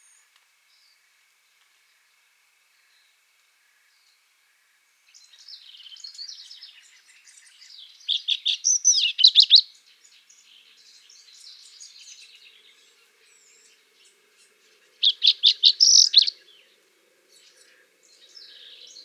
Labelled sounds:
Green-tailed Towhee (Pipilo chlorurus)
- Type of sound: song